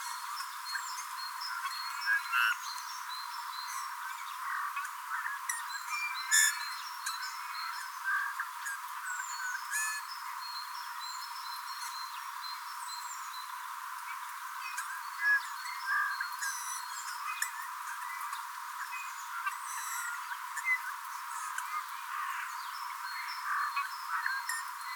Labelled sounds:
Eurasian Bullfinch (Pyrrhula pyrrhula)
- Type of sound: song